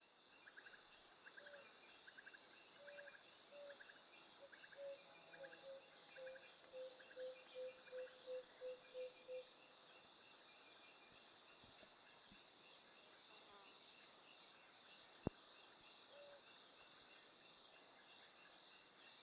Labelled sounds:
Tambourine Dove (Turtur tympanistria)
- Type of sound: song
- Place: Forêt d'Ebogo, Nyong-et-So, Cameroon
- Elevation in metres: 650
- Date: 2015-10-18 10:00
- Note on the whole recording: Two birds singing (one more distant), in cultivated area on edge of forest